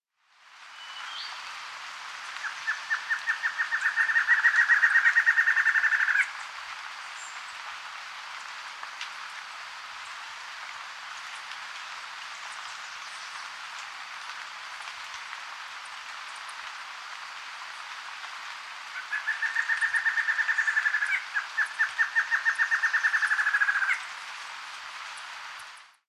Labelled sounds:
Lined Antshrike (Thamnophilus tenuepunctatus)
- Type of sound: song
- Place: Abra Patricia road, San Martín, Peru
- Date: 2007-12-28 11:00
- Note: ID certainty 100%. (Archiv. tape 523 side A track 38 seq. A)